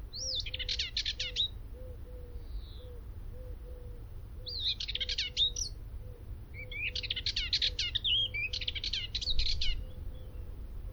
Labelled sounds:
Sardinian Warbler (Curruca melanocephala)
- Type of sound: song